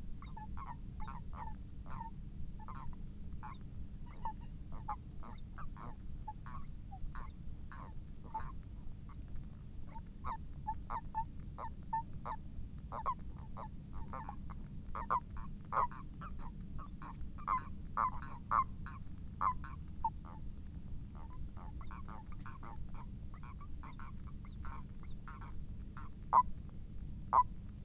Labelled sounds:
Common Toad (Bufo bufo)
- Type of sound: advertisement call